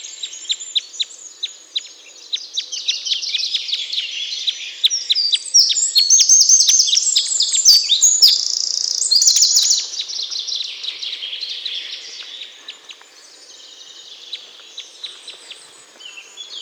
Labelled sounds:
Red Crossbill (Loxia curvirostra)
- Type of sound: call